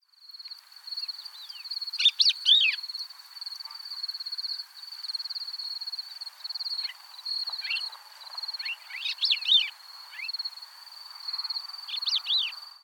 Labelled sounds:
Thekla's Lark (Galerida theklae)
- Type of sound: call
- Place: Bir Anzerane road, Morocco
- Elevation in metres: 50
- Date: 2019-02-25 10:00
- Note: Recording equipment: Olympus LS-12 + Sennheiser ME66